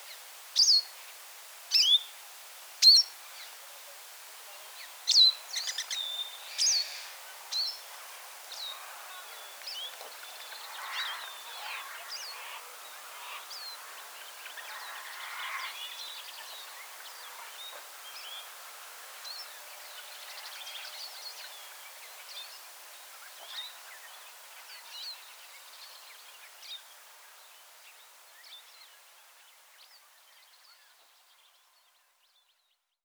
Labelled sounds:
Black-chinned Siskin (Spinus barbatus)
- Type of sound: call